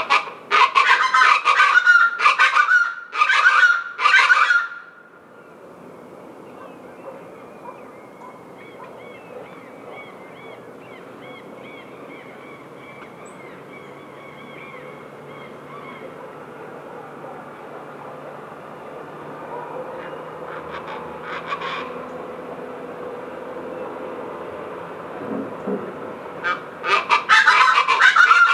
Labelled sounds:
Plain Chachalaca (Ortalis vetula)
- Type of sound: song